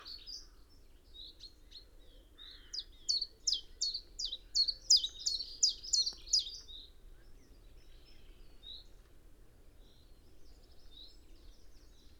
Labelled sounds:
Common Chiffchaff (Phylloscopus collybita)
- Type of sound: song
- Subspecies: collybita
- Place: Ryedale District, (near West Lutton), North Yorkshire, England, United Kingdom
- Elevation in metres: 100
- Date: 2019-04-07 07:33